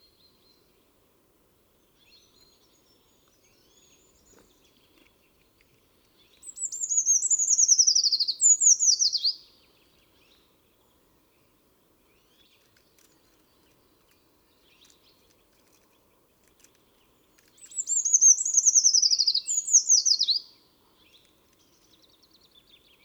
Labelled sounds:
Eurasian Treecreeper (Certhia familiaris)
- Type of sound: song